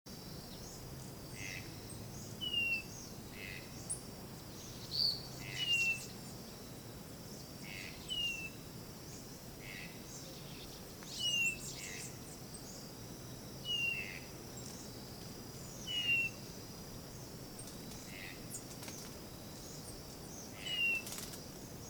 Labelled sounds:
Blue-naped Chlorophonia (Chlorophonia cyanea)
- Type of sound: call
- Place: Atibaia, São Paulo, Brazil
- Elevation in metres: 800
- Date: 2014-07-24 10:30